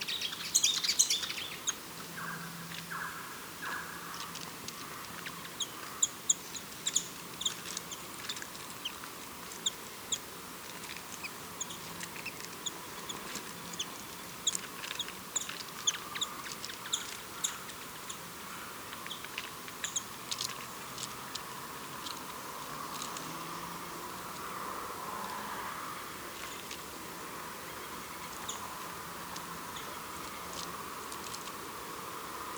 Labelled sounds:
Strong-billed Honeyeater (Melithreptus validirostris)
- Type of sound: call